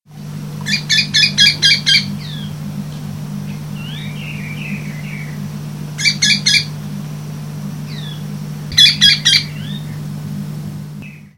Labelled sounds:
Rusty-backed Spinetail (Cranioleuca vulpina)
- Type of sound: song
- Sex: male
- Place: Fazenda Barra Mansa, Aquidauana, Mato Grosso do Sul, Brazil
- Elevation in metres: 110
- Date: 2005-06-10 08:00
- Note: Bird calls near the river